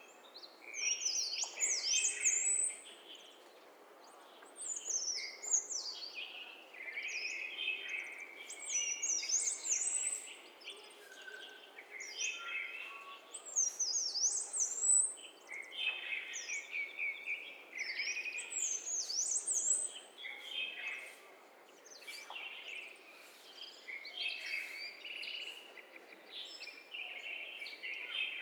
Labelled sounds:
Yellow-browed Warbler (Phylloscopus inornatus)